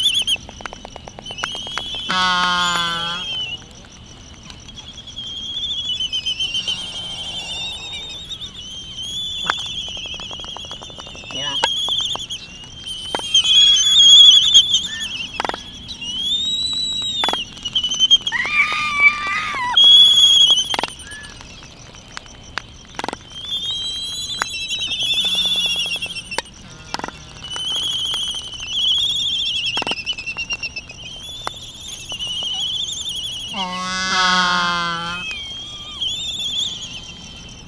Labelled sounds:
Laysan Albatross (Phoebastria immutabilis)